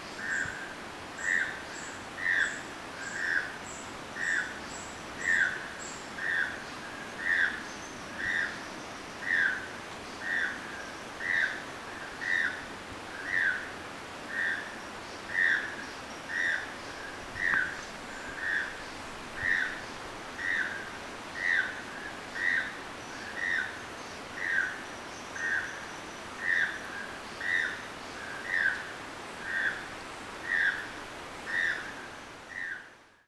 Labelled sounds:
Choco Toucan (Ramphastos brevis)
- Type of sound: song